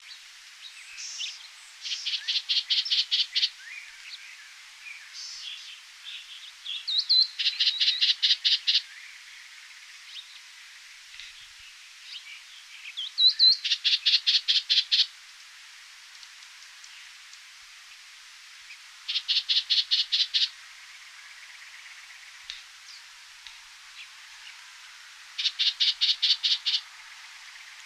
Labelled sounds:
Black-tailed Gnatcatcher (Polioptila melanura)
- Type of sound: song, call
- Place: Anza-Borrego desert, CA, United States
- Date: 2007-02-20 07:40
- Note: ID certainty 100%. (Archiv. tape 500 side A track 466 seq. A)